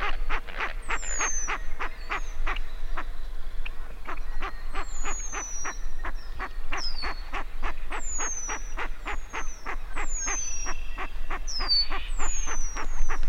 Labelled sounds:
Ring-necked Duck (Aythya collaris)
- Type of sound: call